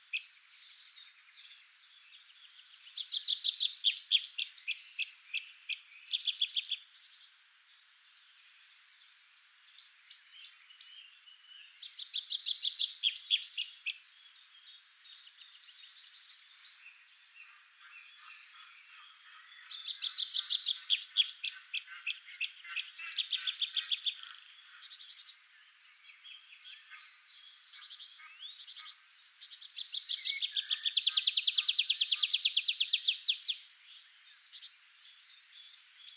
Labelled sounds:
Tree Pipit (Anthus trivialis)
- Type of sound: song